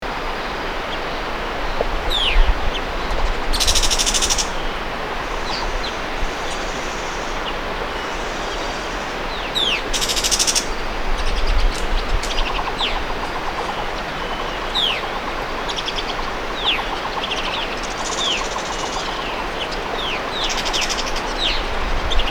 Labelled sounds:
Grey-headed Parrotbill (Psittiparus gularis)
- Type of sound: call, song
- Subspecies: fokiensis
- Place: Emei Feng, Fujian, China
- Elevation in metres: 950
- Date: 2014-06-15 10:00
- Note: flock of birds